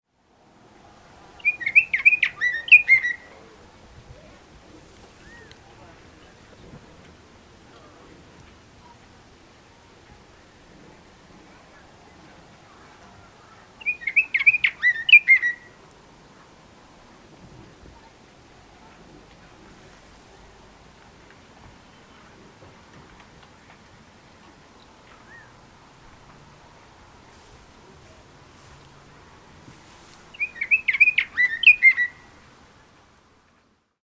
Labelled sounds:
Scott's Oriole (Icterus parisorum)
- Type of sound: song
- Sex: male
- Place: Yucca Valley, San Bernardino County, California, United States
- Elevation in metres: 1200
- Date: 2015-05-02 07:00
- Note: Adult male singing from a Joshua tree at the eastern edge of campground. People nearby did not seem to bother him